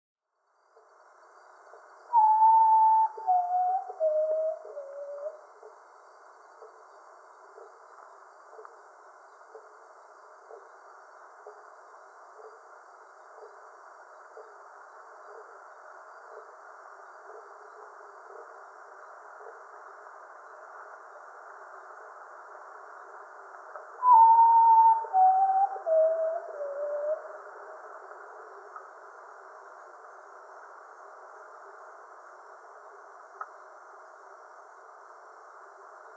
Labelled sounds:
Common Potoo (Nyctibius griseus)